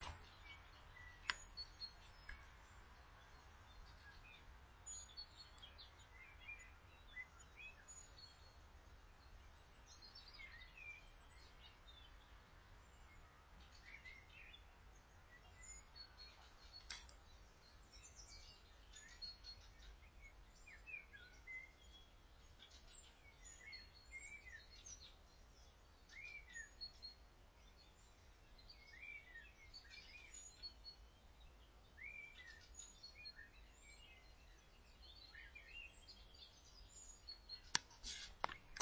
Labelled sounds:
Common Blackbird (Turdus merula)
- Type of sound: song
- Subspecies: merula
- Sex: male
- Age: adult
- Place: Gmina Kęty (near Kęty), Powiat oświęcimski, Małopolskie, Poland
- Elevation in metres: 280
- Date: 2021-03-30 18:30
- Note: Well, I wanted to record call of Fieldfare (T.pilaris), although blackbird was louder